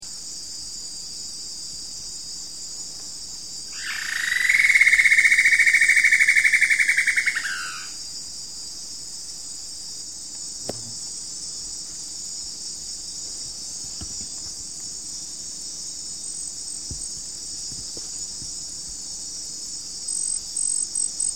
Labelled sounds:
Cinnamon-throated Woodcreeper (Dendrexetastes rufigula)
- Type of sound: song
- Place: Behind the aserraderos, Riberalta, Beni, Bolivia
- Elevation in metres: 135
- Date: 1995-06-15 18:25